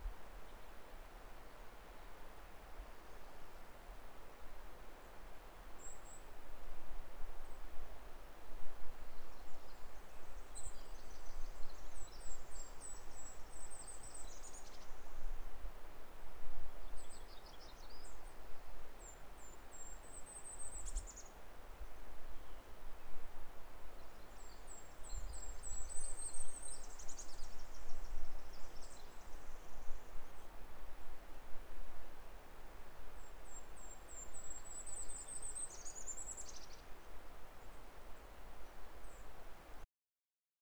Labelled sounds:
Chestnut-backed Chickadee (Poecile rufescens)
- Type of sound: call